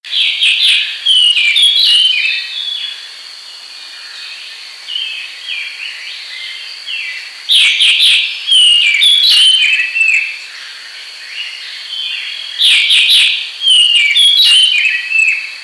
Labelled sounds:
Spot-throat (Modulatrix stictigula)
- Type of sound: call, song
- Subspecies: pressa
- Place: Nyumbanitu, Udzungwa Mts, Iringa Region, Tanzania
- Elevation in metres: 1720
- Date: 1992-03-24 06:45
- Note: Have ticked off both the Song and Call boxes - as the bird begins each song sequence with a short burst of call notes. Another answering individual in the background